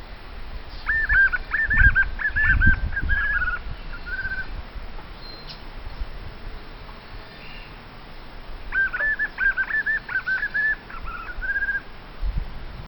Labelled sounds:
White-eared Puffbird (Nystalus chacuru)